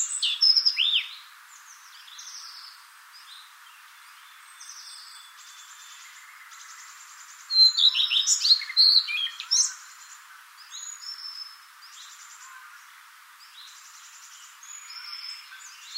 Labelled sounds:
Common Redstart (Phoenicurus phoenicurus)
- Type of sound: song